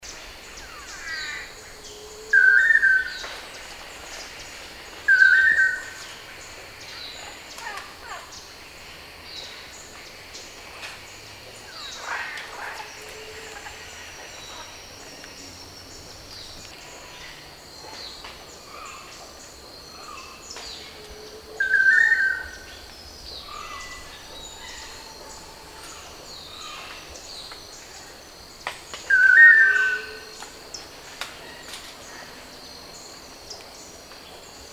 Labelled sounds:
Long-tailed Manakin (Chiroxiphia linearis)
- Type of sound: call, song
- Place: Finca Patracinio, Retalhuleu, Guatemala
- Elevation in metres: 750
- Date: 2013-03-05 10:00
- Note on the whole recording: Two birds on a lek in primary forest